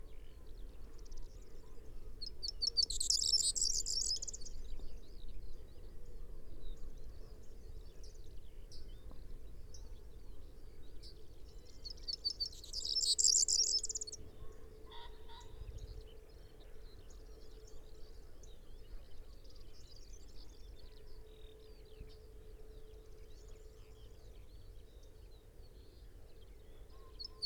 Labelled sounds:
Corn Bunting (Emberiza calandra)
- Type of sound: call
- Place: Ryedale District (near West Heslerton), North Yorkshire, England, United Kingdom
- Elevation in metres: 170
- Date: 2017-04-09 06:58